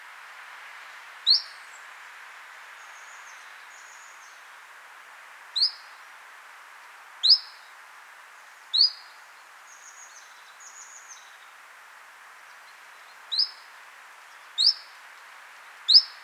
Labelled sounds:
Common Chiffchaff (Phylloscopus collybita)
- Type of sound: call
- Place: Lège-Cap-Ferret, Gironde, Nouvelle-Aquitaine, France
- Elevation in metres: 10
- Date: 2018-10-17 08:30